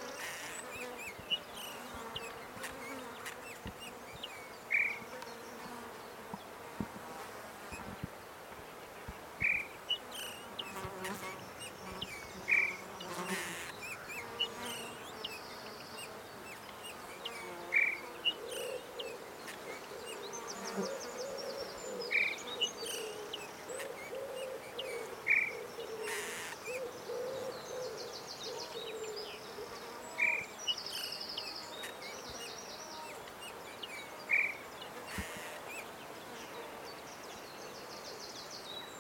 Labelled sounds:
Eurasian Bullfinch (Pyrrhula pyrrhula)
- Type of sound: song